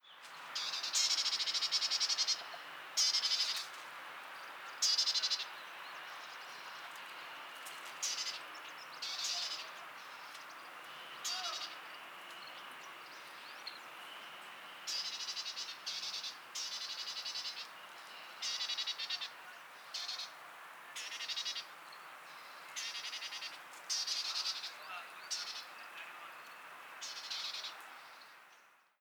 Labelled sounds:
Desert Whitethroat (Curruca minula)
- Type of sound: call
- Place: Minab, Hormozgan Province, Iran
- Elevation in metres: 40
- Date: 2019-12-02 12:00